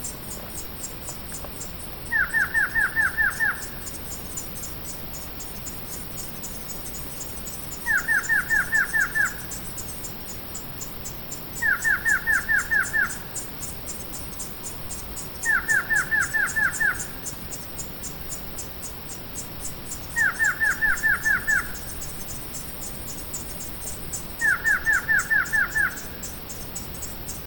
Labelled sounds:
Variable Antshrike (Thamnophilus caerulescens)
- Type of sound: song